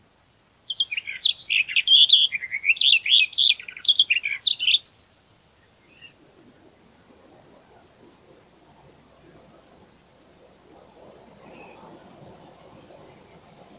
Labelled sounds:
Barred Warbler (Curruca nisoria)
- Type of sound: song